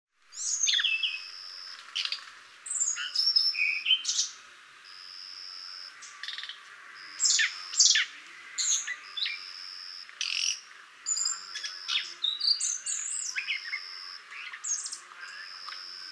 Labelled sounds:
Blue-throated Blue Flycatcher (Cyornis rubeculoides)
- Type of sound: song
- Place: Baijnath, Uttarakhand, India
- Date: 2019-04-15 18:00